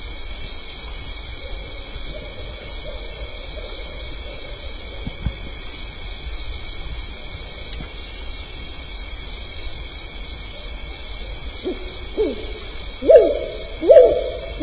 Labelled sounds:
Mottled Owl (Strix virgata)
- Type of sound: song